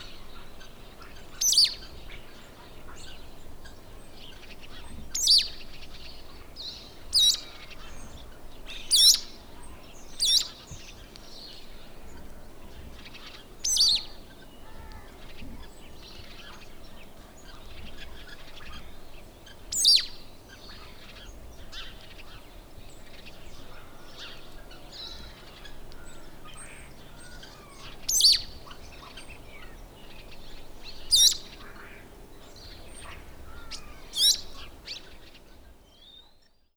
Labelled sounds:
Rock Sparrow (Petronia petronia)
- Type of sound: call